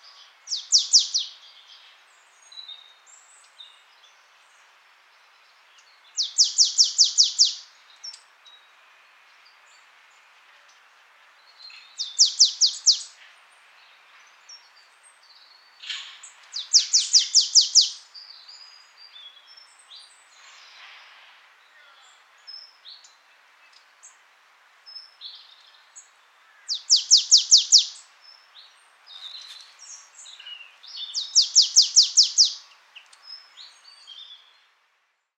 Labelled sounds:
Marsh Tit (Poecile palustris)
- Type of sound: song